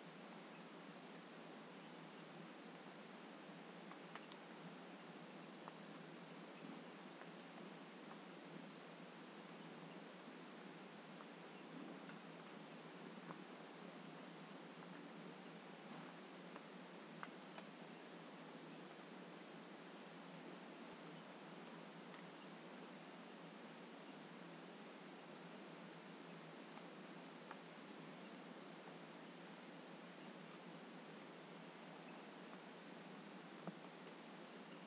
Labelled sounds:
White-browed Spinetail (Hellmayrea gularis)
- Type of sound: song